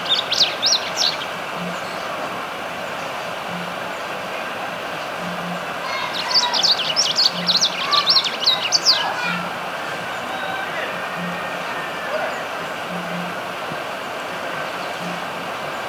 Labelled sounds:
Lemon-breasted Canary (Crithagra citrinipectus)
- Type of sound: song